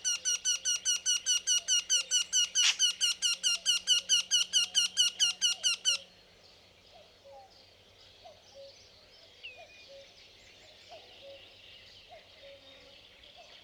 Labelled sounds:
Eurasian Wryneck (Jynx torquilla)
- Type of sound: song